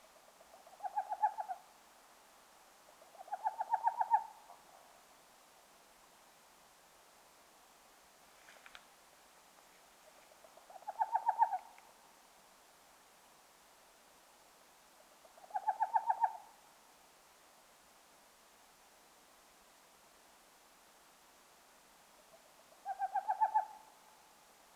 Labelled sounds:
Boreal Owl (Aegolius funereus)
- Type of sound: song
- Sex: male
- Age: adult
- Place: Gmina Brusy, Chojnice County, Pomeranian Voivodeship, Poland
- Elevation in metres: 160
- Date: 2021-04-07 03:00
- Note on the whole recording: young pine forest, not typical song